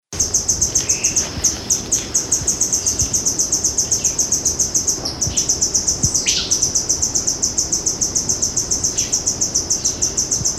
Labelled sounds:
Rufous-tailed Hummingbird (Amazilia tzacatl)
- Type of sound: call
- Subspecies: jucunda
- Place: Pichincha: Reserva Natural Kapari, San Miguel de los Bancos, Ecuador
- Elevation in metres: 950
- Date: 2021-04-04 10:00